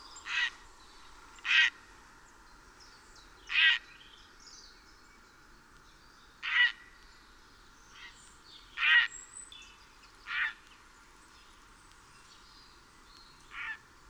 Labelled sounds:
Grey Heron (Ardea cinerea)
- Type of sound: flight call
- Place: Béruges, Vienne, Nouvelle-Aquitaine, France
- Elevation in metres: 150
- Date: 2020-03-01 16:30